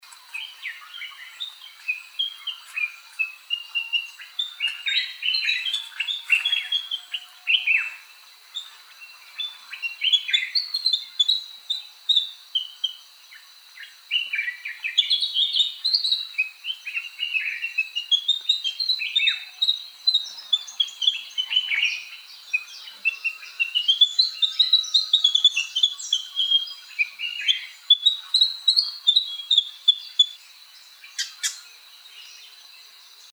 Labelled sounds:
Olive Sunbird (Cyanomitra olivacea)
- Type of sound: call, song
- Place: Bigodi Swamp, southeast of Kibale NP, Bunyoro, Uganda
- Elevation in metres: 1200
- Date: 2015-03-06 07:14